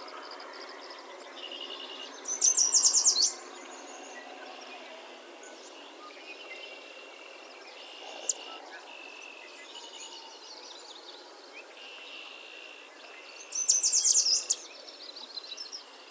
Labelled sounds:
American Yellow Warbler (Setophaga aestiva)